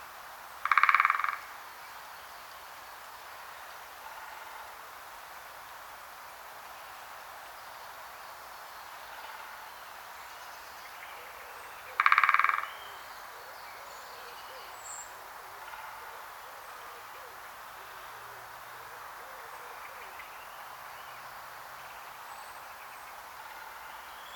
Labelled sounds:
Great Spotted Woodpecker (Dendrocopos major)
- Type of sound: drumming